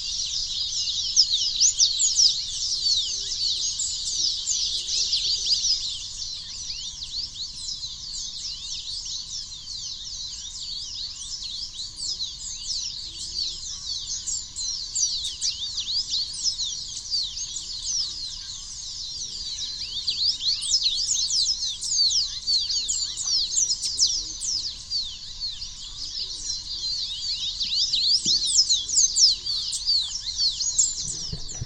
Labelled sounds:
Ruddy-breasted Seedeater (Sporophila minuta)
- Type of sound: call